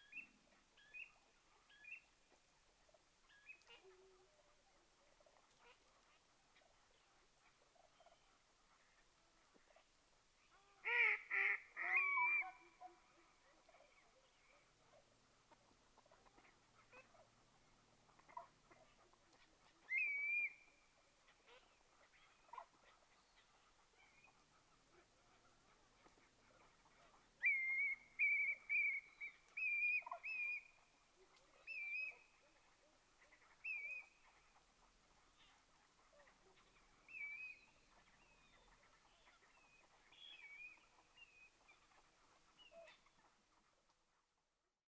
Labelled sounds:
Eurasian Curlew (Numenius arquata)
- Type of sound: call